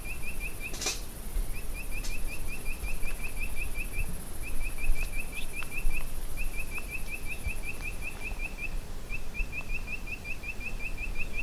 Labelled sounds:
Piratic Flycatcher (Legatus leucophaius)
- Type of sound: song